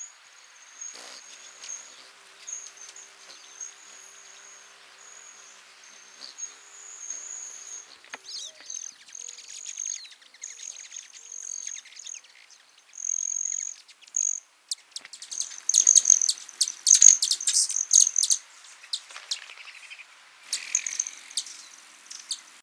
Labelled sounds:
Broad-tailed Hummingbird (Selasphorus platycercus)